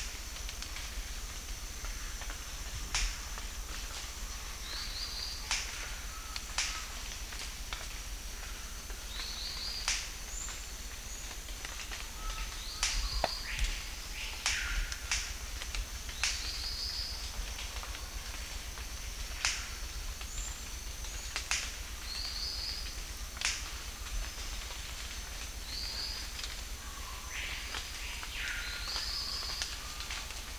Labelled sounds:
Scaled Ground Cuckoo (Neomorphus squamiger)
- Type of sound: bill-snapping